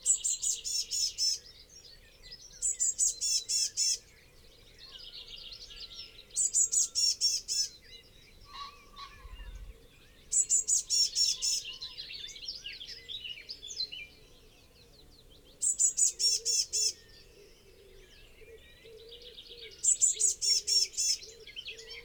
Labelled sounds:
Eurasian Blue Tit (Cyanistes caeruleus)
- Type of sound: call